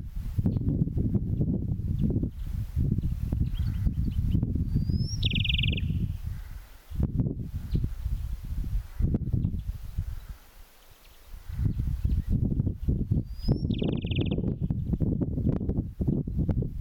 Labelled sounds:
African Rock Pipit (Anthus crenatus)
- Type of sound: song